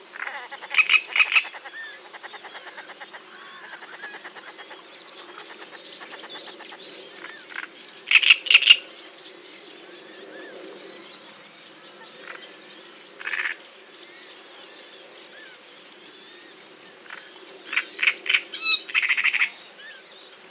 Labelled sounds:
Great Reed Warbler (Acrocephalus arundinaceus)
- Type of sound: song
- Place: Kalloe Graa, Kalloe Vig, Sakskoebing, Denmark
- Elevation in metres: 3
- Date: 2016-05-26 16:22